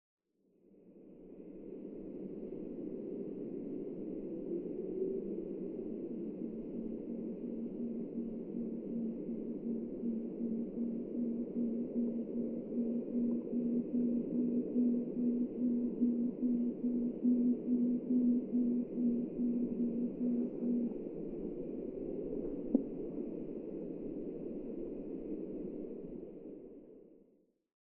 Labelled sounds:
Tawny Frogmouth (Podargus strigoides)
- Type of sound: song
- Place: Waterworks Reserve, Hobart, Tasmania, Australia
- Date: 2023-11-01 20:00